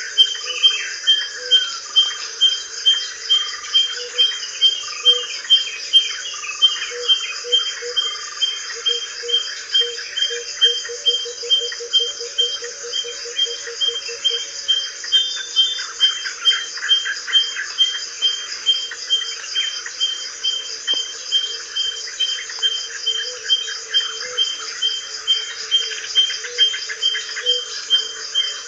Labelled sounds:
West African Wattle-eye (Platysteira hormophora)
- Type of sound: song